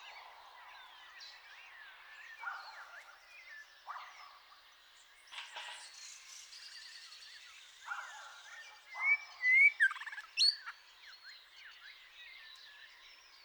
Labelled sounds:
Blue Mockingbird (Melanotis caerulescens)
- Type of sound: song